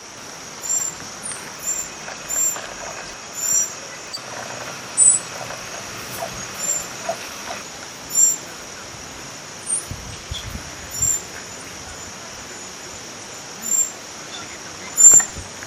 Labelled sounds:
Black-backed Tanager (Stilpnia peruviana)
- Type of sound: song
- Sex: female, male
- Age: adult
- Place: Joinville, Santa Catarina, Brazil
- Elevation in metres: 180
- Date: 2020-02-13 17:55